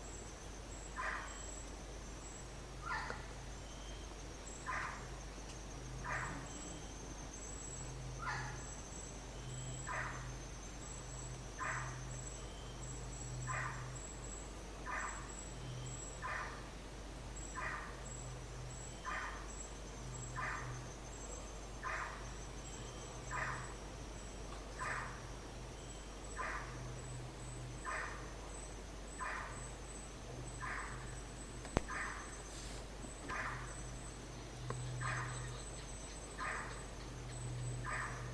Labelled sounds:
Hornbill Friarbird (Philemon yorki)
- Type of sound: call